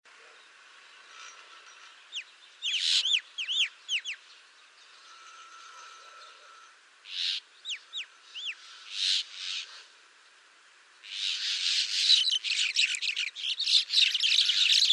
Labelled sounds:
Collared Myna (Acridotheres albocinctus)
- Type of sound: call, song
- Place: Near Nabang tank, Nabang, Yingjiang, Dehong Daizujingpozuzizhizhou, Yunnan Sheng, China
- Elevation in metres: 800
- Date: 2010-11-14 17:30
- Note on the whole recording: Six birds were moving around about 15 metres up in a tall fig (ficus) tree